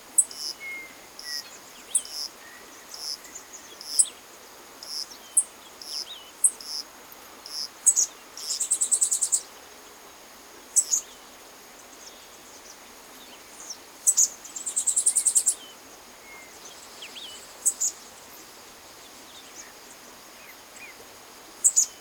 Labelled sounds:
Grassland Yellow Finch (Sicalis luteola)